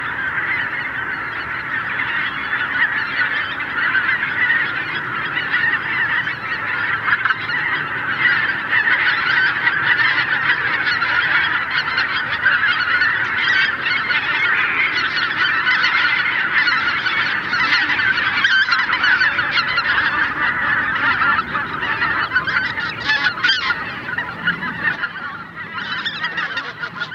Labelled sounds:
Greater White-fronted Goose (Anser albifrons)
- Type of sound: flight call
- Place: Arrondissement Diksmuide (near Diksmuide), West-Vlaanderen, Vlaams Gewest, Belgium
- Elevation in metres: 0
- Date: 2023-01-19 15:00
- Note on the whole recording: Flock of two hundreds. Not edited